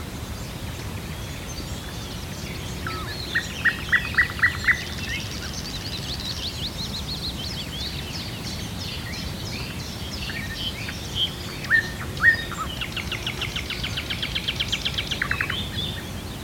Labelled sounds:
Thrush Nightingale (Luscinia luscinia)
- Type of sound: song